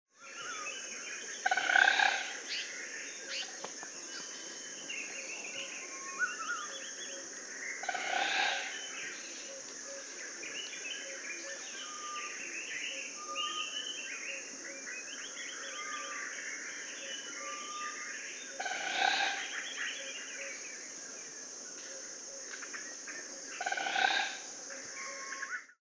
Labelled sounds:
African Broadbill (Smithornis capensis)
- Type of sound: wingnoise
- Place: Mad Man's crossing, Jimbe drainage, North-western province, Zambia
- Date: 2019-09-22 06:00